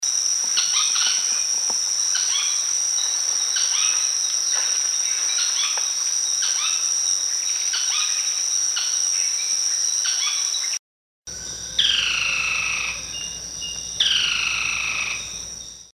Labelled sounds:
Olive-backed Foliage-gleaner (Automolus infuscatus)
- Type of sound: call, song
- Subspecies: cervicalis
- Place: Rio Negro. Barcelos. Lago Grande, Brazil
- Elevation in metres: 40
- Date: 2002-09-29 17:45
- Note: Terra firme forest. Natural calls and then song after playback